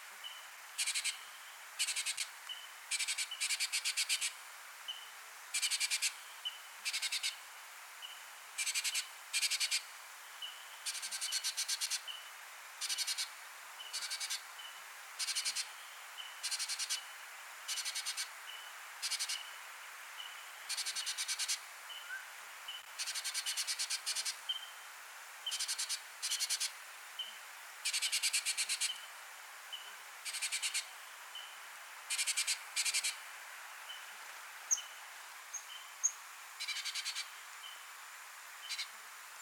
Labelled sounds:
Oak Titmouse (Baeolophus inornatus)
- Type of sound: call